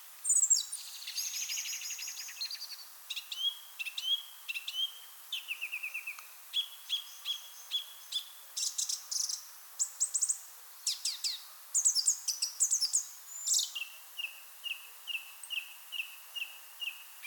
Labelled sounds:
Song Thrush (Turdus philomelos)
- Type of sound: song